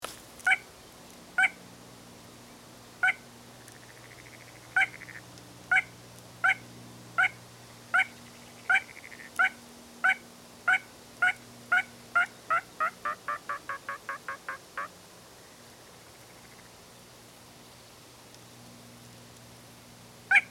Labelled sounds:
Little Crake (Zapornia parva)
- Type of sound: song
- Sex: male
- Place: Tüki, Tähtvere Parish, Tartu County, Estonia
- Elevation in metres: 30
- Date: 2014-05-28 19:30